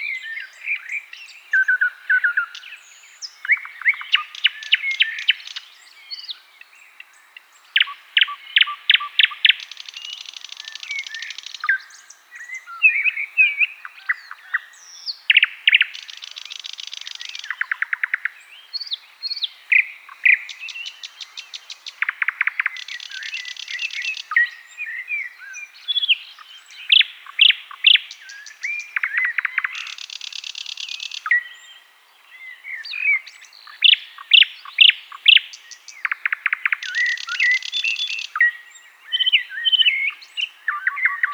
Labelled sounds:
Thrush Nightingale (Luscinia luscinia)
- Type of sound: song